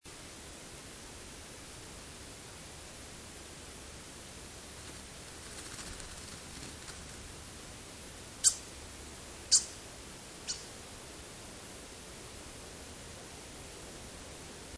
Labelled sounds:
Common Starling (Sturnus vulgaris)
- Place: Blebocraigs, Fife, Scotland, United Kingdom
- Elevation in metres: 130
- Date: 2022-03-18 02:27
- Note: Recorded with an AudioMoth. Alarm Call. Tawny Owls in the area